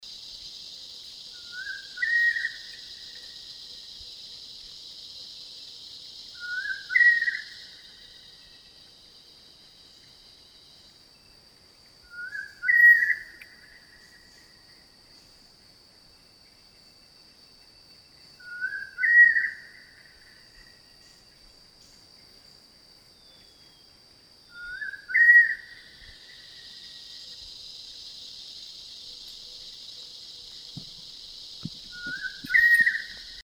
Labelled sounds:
Western Bearded Greenbul (Criniger barbatus)
- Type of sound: song
- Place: Kakum National Park, Ghana
- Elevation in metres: 170
- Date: 2014-04-07 09:28